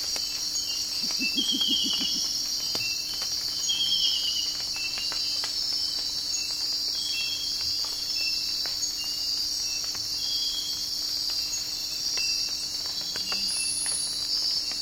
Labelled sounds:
Spectacled Owl (Pulsatrix perspicillata)